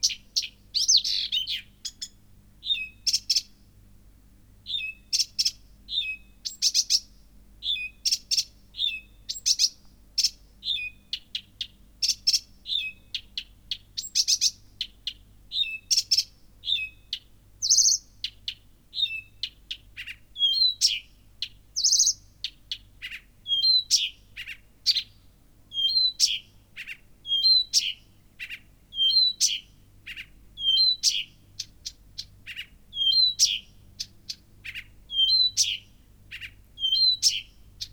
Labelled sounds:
Blyth's Reed Warbler (Acrocephalus dumetorum)